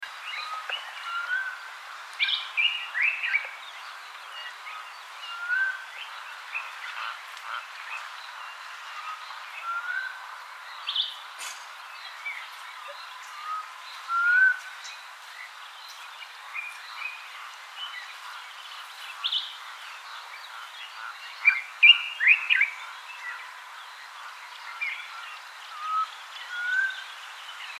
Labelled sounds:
Black Cuckoo (Cuculus clamosus)
- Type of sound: song
- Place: Kruger NP, South Africa
- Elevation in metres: 280
- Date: 2019-01-03 06:07